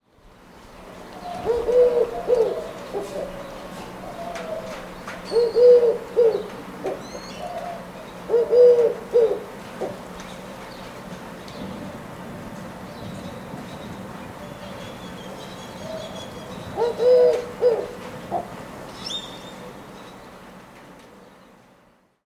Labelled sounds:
Eurasian Collared Dove (Streptopelia decaocto)
- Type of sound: song
- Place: San Pedro de la Cueva, Sonora, Mexico
- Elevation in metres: 360
- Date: 2022-07-26 16:32